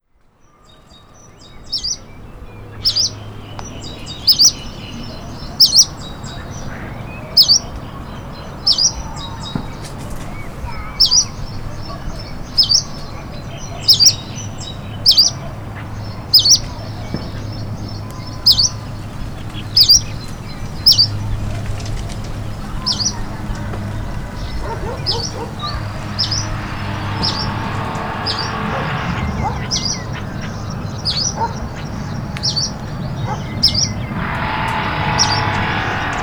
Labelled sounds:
Hume's Leaf Warbler (Phylloscopus humei)
- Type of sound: call
- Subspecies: humei
- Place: Emek Harod (near Heftziba), Yizrael, North District, Israel
- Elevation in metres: -40
- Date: 2023-01-29 13:00
- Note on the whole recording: found one or two days earlier at the Japanese Gardens, Kibbutz Heftzibah in the Harod Valley, Israel